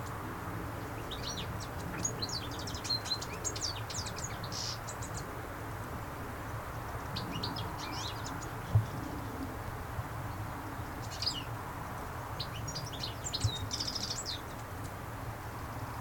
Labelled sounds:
European Goldfinch (Carduelis carduelis)
- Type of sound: song